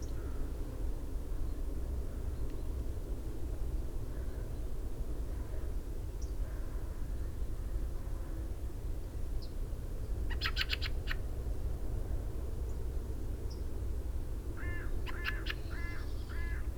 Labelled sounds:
Fieldfare (Turdus pilaris)
- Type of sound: call